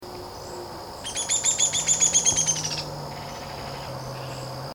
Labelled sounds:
Downy Woodpecker (Dryobates pubescens)
- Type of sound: call
- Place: Watts Flats Wildlife Management Area, Town of Harmony (near Ashville), Chautauqua County, New York, United States
- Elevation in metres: 440
- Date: 2016-08-24 07:41
- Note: No filtering or db boost used